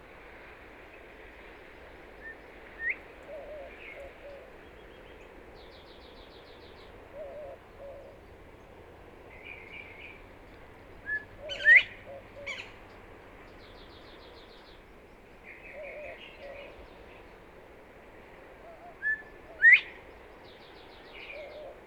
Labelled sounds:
Yucatan Bobwhite (Colinus nigrogularis)
- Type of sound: song